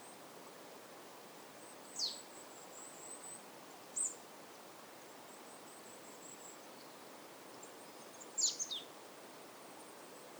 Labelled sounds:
Marsh Tit (Poecile palustris)
- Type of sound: call